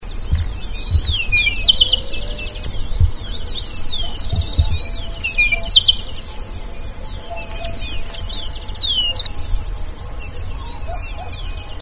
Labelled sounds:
Black-and-white Seedeater (Sporophila luctuosa)
- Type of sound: song
- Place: San Bernardo (Cundinamarca), Colombia
- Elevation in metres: 2500
- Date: 2008-08-03 07:11